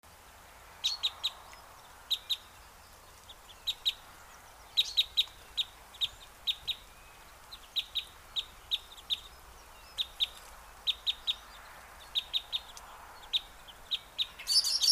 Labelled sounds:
Red Crossbill (Loxia curvirostra)
- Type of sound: call, flight call, song
- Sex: female, male
- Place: refugio de la serpiente, estepa, Sevilla, Andalucía, Spain
- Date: 2015-12-21
- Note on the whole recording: En esta serranía hay una gran población de piquituertos asociados a los pinos carrascos con los que se repobló el lugar. Aunque no utilizan el comedero sí usan el punto de agua, y además se posan cerca para relacionarse entre sí y vocalizar, pues esta especie empieza a criar en pleno invierno. Los diversos cortes de este audio corresponden a los momentos en que los pájaros se acercaban a la zona y vocalizban. Grabación obtenida mediante audiotrampeo, dejando la grabadora en un lugar donde hay un comedero artificial y un punto de agua. El lugar tiene un ecosistema muy particular pues es una serranía repoblada con pino carrasco, Pinus Alepensis, y con uno de los mayores sotobosques de España de palmito, chamaerops Humilis